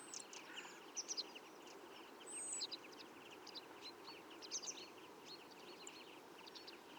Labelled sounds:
White Wagtail (Motacilla alba)
- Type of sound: flight call
- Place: La Hague, Manche, Normandie, France
- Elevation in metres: 80
- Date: 2020-10-12 09:00
- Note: Migrateurs